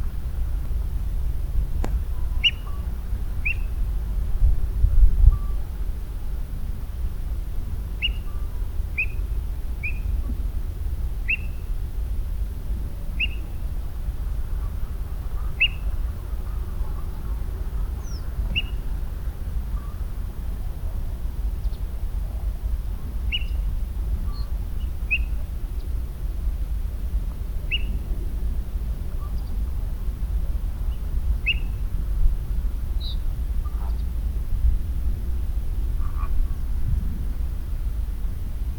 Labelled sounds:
Pied Avocet (Recurvirostra avosetta)